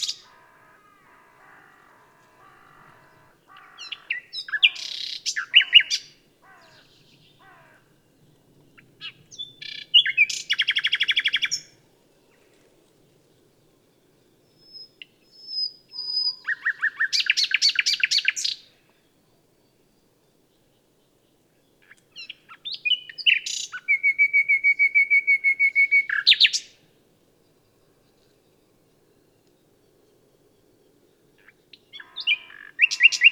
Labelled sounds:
Common Nightingale (Luscinia megarhynchos)
- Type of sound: song